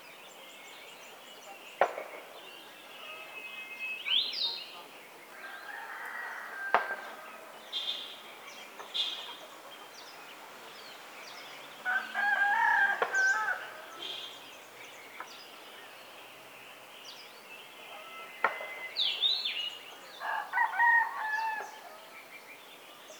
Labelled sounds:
Brown-flanked Bush Warbler (Horornis fortipes)
- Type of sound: song